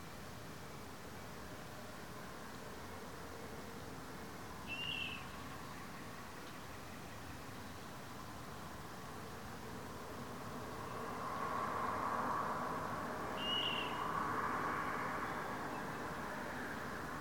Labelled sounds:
Water Rail (Rallus aquaticus)
- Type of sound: nocturnal flight call